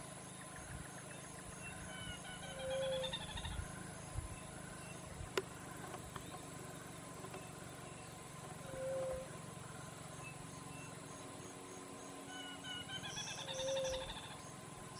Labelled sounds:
Little Cuckoo (Coccycua minuta)
- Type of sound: song
- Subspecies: minuta
- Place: Isla, Vereda Salado Grande, Puerto Leguízamo, Putumayo, Colombia
- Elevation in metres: 190
- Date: 2017-03-27 15:30